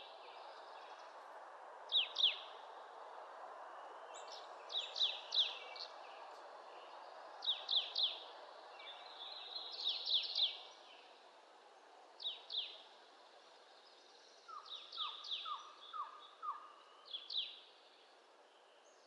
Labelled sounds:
Mountain Trogon (Trogon mexicanus)
- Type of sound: song